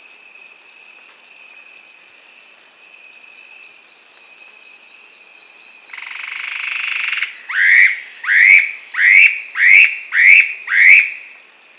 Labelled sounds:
Cryptic Treehunter (Cichlocolaptes mazarbarnetti)
- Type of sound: dawn song